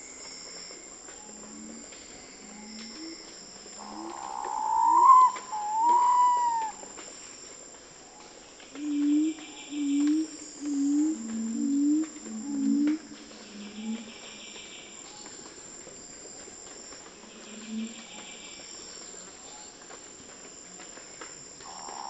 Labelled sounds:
North Moluccan Pitta (Erythropitta rufiventris)
- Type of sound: song